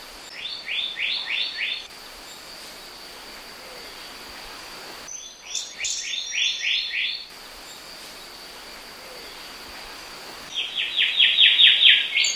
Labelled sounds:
Wallacean Whistler (Pachycephala arctitorquis)
- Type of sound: song
- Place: Damar Island, Southwest Maluku, Indonesia
- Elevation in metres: 320
- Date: 2014-10-16 14:30